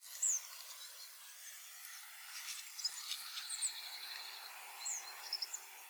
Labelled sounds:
Olive-backed Pipit (Anthus hodgsoni)
- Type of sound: flight call
- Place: Asserans, Farges, Ain, France
- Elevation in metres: 460
- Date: 2014-10-16 10:00
- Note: Calling twice, only seen very poorly: ID based on sonogram analysis; accepted by French RC